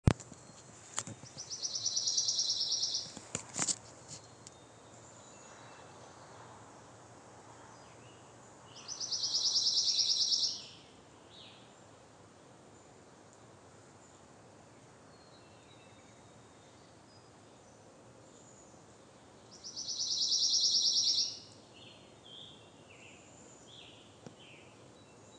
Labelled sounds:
Pine Warbler (Setophaga pinus)
- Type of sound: song
- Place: Millbury, Worcester, Massachusetts, United States
- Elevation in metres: 180
- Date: 2013-06-06 06:10
- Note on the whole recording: Odd place for this Pine Warbler as the land only has scattered pines with more deciduous trees but he seems to manage. Was calling loudly when I arrived and responded immediately to play back